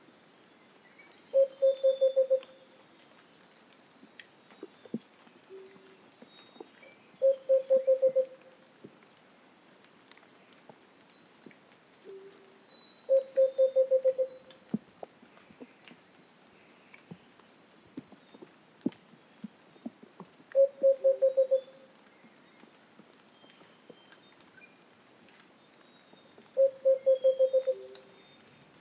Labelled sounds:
Mindanao Brown Dove (Phapitreron brunneiceps)
- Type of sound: song
- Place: New Bataan, Compostela Valley, Davao Region, Philippines
- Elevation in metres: 1100
- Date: 2018-01-07 06:15
- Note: Came in very close. Single note call of Philippine Cuckoo-Dove in background